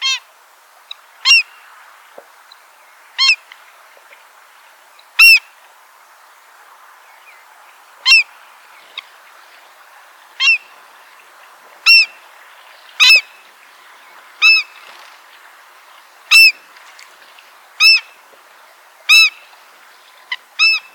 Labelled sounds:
Black-winged Stilt (Himantopus himantopus)
- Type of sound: alarm call